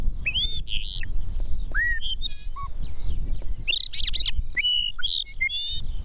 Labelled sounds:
Dupont's Lark (Chersophilus duponti)
- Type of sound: song
- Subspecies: duponti
- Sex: male
- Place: Vallanca, Spain
- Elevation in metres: 1100
- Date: 2012-05-17 05:30